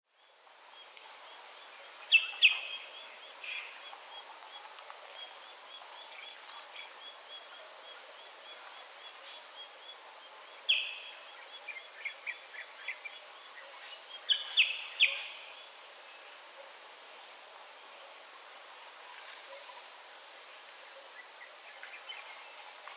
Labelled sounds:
Yellow-whiskered Greenbul (Eurillas latirostris)
- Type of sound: call
- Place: Ruhija, Bwindi Impenetrable Forest, Kisoro, Western Region, Uganda
- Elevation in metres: 2400
- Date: 2015-02-25 15:26